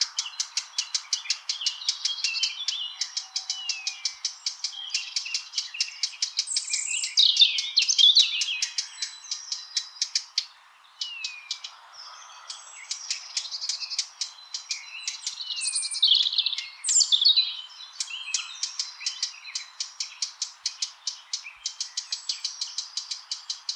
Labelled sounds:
Eurasian Wren (Troglodytes troglodytes)
- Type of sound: song
- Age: adult
- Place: Brummen, Brummen, Gelderland, Netherlands
- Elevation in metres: 20
- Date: 2019-04-18 10:30